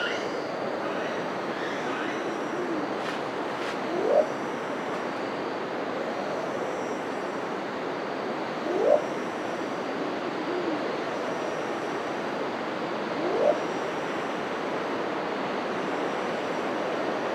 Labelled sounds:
Green Imperial Pigeon (Ducula aenea)
- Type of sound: song